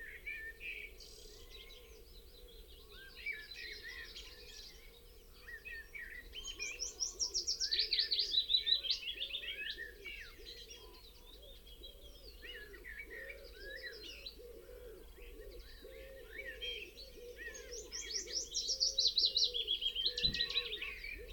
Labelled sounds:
Willow Warbler (Phylloscopus trochilus)
- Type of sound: song